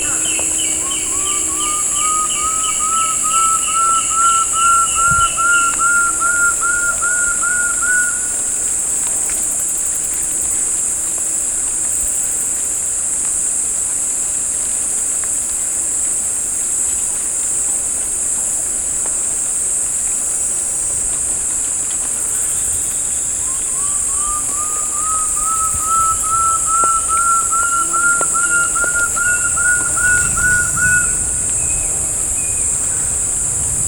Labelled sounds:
Dwarf Koel (Microdynamis parva)
- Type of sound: song
- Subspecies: parva
- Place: Agats, Papua, Indonesia
- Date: 2010-10-31 12:37